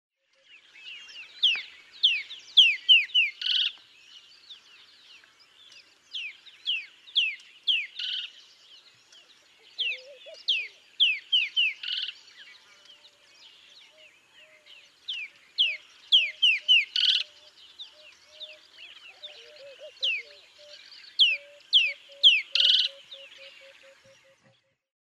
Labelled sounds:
Rattling Cisticola (Cisticola chiniana)
- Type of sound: song
- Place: Cheetah Inn area, Hoedspruit, Limpopo, South Africa
- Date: 2013-02-12 07:00